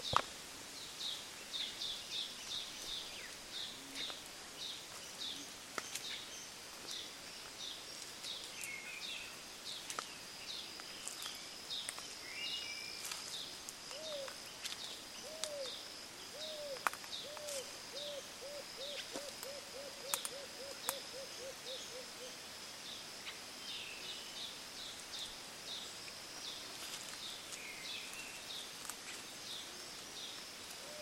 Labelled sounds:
Kai Cicadabird (Edolisoma dispar)
- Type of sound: call
- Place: Lakawahi area, southern peninsula, Romang Island, Indonesia
- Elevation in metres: 300
- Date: 2010-10-26 08:30
- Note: In mixed open secondary tropical forest and Eucalyptus woodland, to about 10-20 m tall Six contact notes